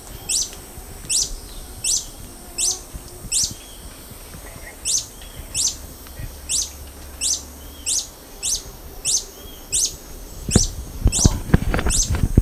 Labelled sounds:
Long-billed Hermit (Phaethornis longirostris)
- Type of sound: song